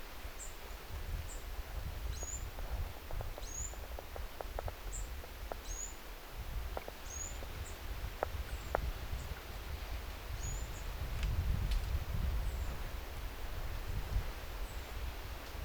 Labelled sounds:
Madeira Firecrest (Regulus madeirensis)
- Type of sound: call
- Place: Levada dos Cedros, Madeira, Portugal
- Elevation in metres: 1100
- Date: 2022-02-10 12:14
- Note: Birds calling from the canopy. No edits